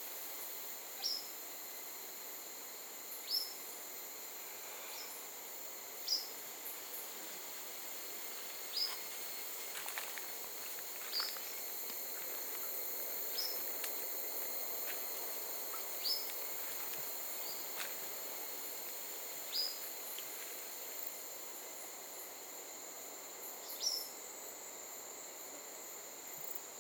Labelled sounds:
Melanesian Whistler (Pachycephala chlorura)
- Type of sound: call